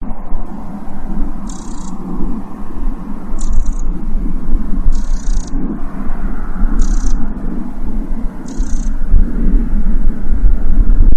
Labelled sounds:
Eurasian Wren (Troglodytes troglodytes)
- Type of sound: call
- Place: Cérilly, Allier, Auvergne-Rhône-Alpes, France
- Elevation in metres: 300
- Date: 2016-12-20 10:00